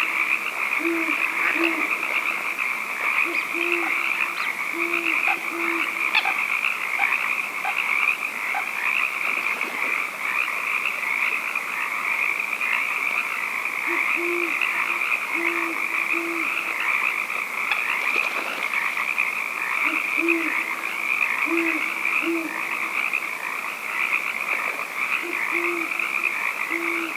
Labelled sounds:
Great Horned Owl (Bubo virginianus)
- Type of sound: song